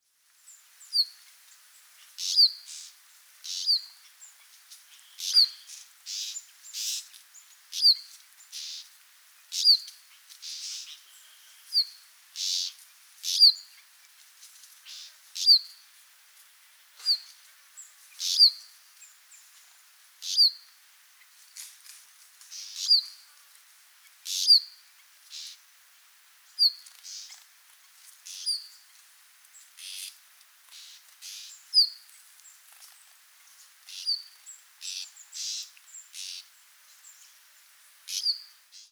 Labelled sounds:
Grey Bush Chat (Saxicola ferreus)
- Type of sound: call
- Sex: male
- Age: adult
- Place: Doi Pha Hom Pok National Park (near Pong Nam Ron), Fang District, Chiang Mai, Thailand
- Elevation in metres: 1600
- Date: 2021-12-24 10:30